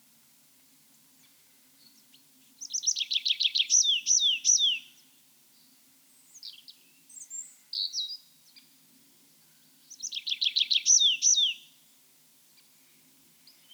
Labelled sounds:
Tree Pipit (Anthus trivialis)
- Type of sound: song